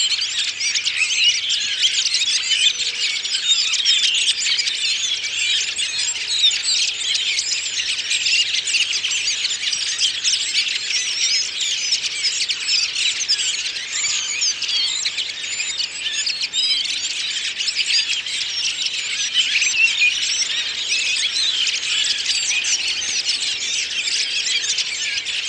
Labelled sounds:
Redwing (Turdus iliacus)